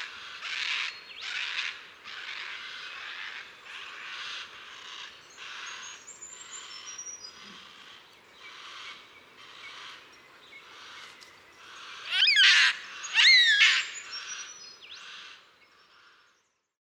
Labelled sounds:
Yellow-tailed Black Cockatoo (Zanda funerea)
- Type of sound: call